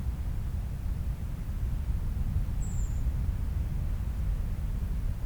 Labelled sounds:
Redwing (Turdus iliacus)
- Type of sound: nocturnal flight call
- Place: Nordfriesland (near List), Schleswig-Holstein, Germany
- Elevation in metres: 10
- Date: 2021-10-12 21:00